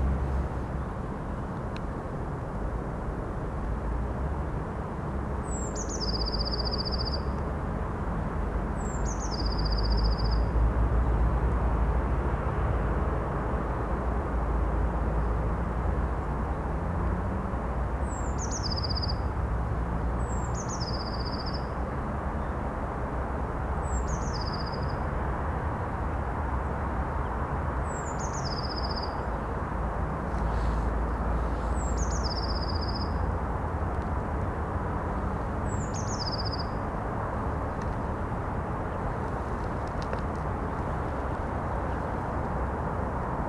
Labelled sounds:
Eurasian Blue Tit (Cyanistes caeruleus)
- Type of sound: song